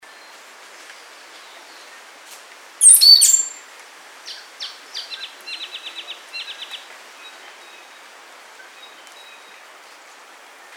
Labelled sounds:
Stitchbird (Notiomystis cincta)
- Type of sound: song
- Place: Tiritiri Matangi Island, New Zealand
- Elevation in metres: 60
- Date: 2014-11-12 12:00
- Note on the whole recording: Natural song from a male perched about 4m up in a gully with fairly tall subtropical forest